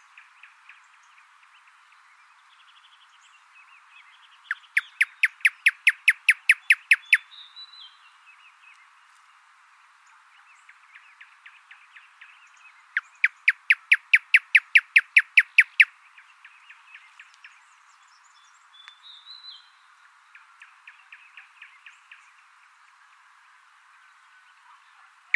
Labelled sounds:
Elegant Crescentchest (Melanopareia elegans)
- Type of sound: song